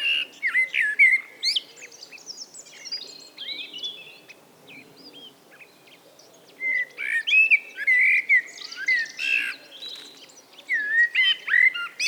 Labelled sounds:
Common Blackbird (Turdus merula)
- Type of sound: song